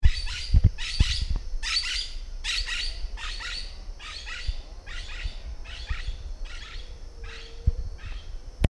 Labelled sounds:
Scaly-headed Parrot (Pionus maximiliani)
- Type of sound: call
- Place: Diorama, Goiás, Brazil
- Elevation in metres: 500
- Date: 2015-06-24 09:04
- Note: Flying over the AGROTEC